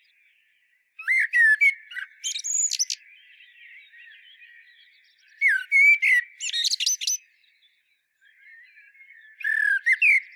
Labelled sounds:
Common Blackbird (Turdus merula)
- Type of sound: song